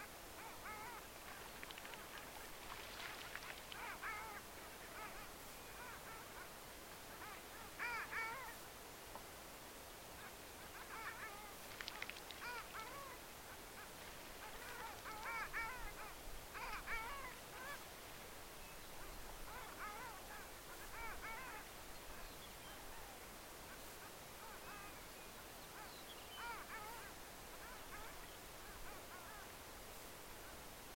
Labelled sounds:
Long-tailed Duck (Clangula hyemalis)
- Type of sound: call